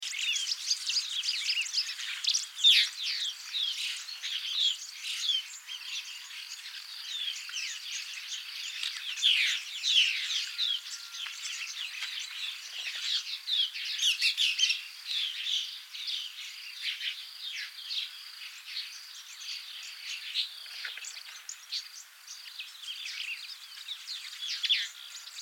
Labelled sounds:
South African Cliff Swallow (Petrochelidon spilodera)
- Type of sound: call
- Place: Wakkerstroom area, Kwazulu-Natal, South Africa
- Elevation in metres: 1800
- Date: 2018-12-22 09:27